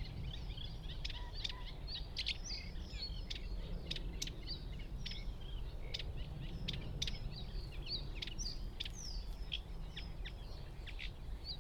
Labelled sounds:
Eurasian Reed Warbler (Acrocephalus scirpaceus)
- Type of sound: song